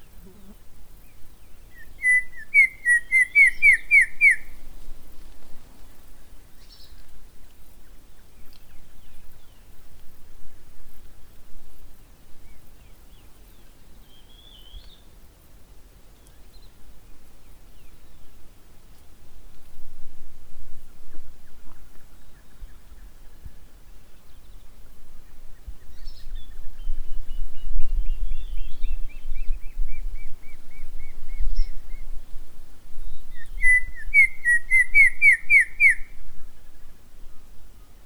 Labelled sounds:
White-browed Antpitta (Hylopezus ochroleucus)
- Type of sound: song